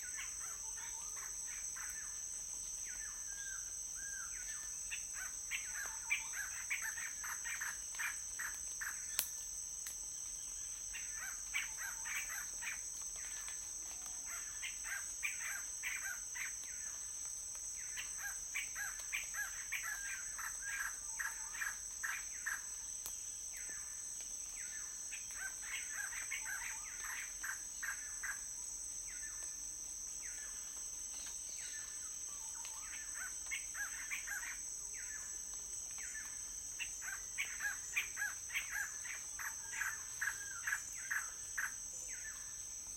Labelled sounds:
Jet Antbird (Cercomacra nigricans)
- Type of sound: song